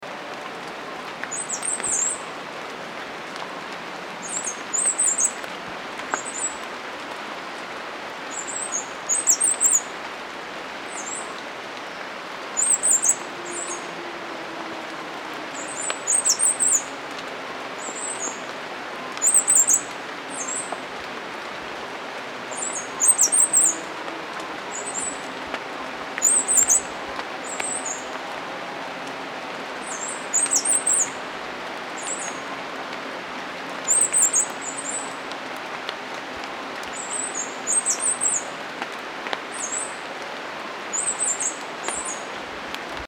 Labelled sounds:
Wrenthrush (Zeledonia coronata)
- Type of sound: call
- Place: Copey, Dota, San José, Costa Rica
- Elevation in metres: 2400
- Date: 2019-07-25 07:00